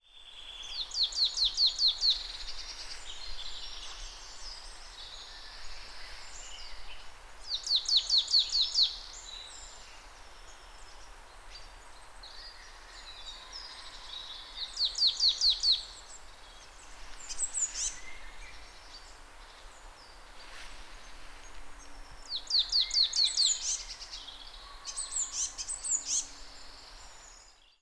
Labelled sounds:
Marsh Tit (Poecile palustris)
- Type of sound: song
- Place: Northaw, Herts, United Kingdom
- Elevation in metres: 120
- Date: 2024-03-16 09:27